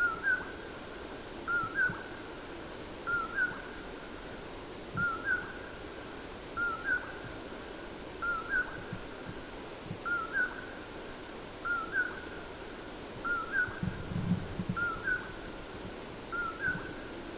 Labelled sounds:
Common Poorwill (Phalaenoptilus nuttallii)
- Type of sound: song